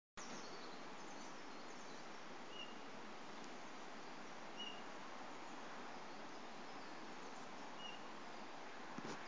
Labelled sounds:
Eurasian Bullfinch (Pyrrhula pyrrhula)
- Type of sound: call
- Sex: male
- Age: adult
- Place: Saint-Lary-Soulan, Hautes-Pyrénées, Occitanie, France
- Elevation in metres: 1500
- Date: 2013-07-29 10:50